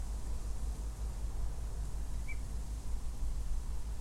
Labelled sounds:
Eurasian Dotterel (Charadrius morinellus)
- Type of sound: nocturnal flight call
- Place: Jarrow, County Durham, Great Britain, United Kingdom
- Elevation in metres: 30
- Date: 2020-08-25 23:55